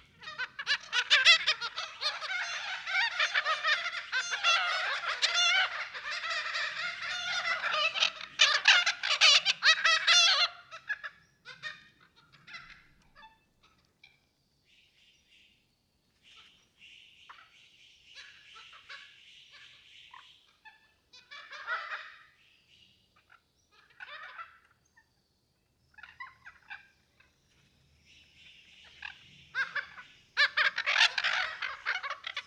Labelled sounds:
Maroon-fronted Parrot (Rhynchopsitta terrisi)
- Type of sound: call